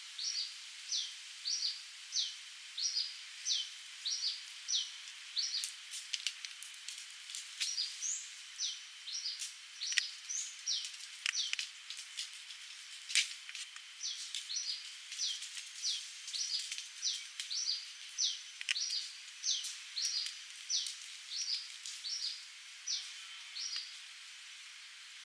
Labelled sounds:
Olive-backed Sunbird (Cinnyris jugularis)
- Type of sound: call